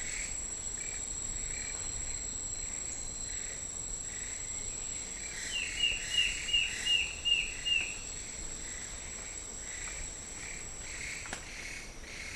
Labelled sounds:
Black-headed Antbird (Percnostola rufifrons)